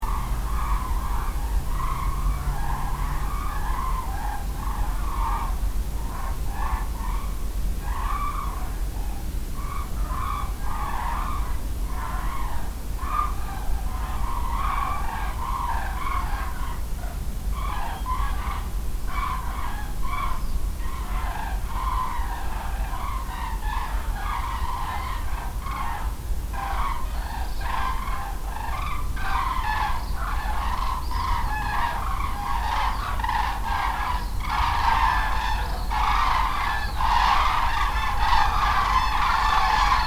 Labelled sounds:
Common Crane (Grus grus)
- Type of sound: flight call, nocturnal flight call
- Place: Ternate (near Pacit), Provincia di Varese, Lombardia, Italy
- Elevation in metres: 300
- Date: 2018-11-16 05:30
- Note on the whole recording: Hundreds of birds, fantastic